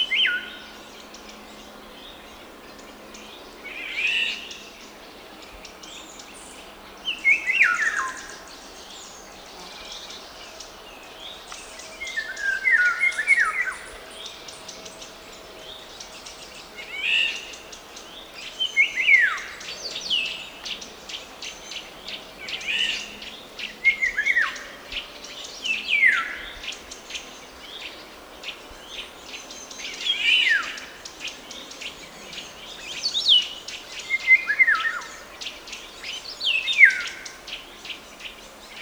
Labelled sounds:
Eurasian Golden Oriole (Oriolus oriolus)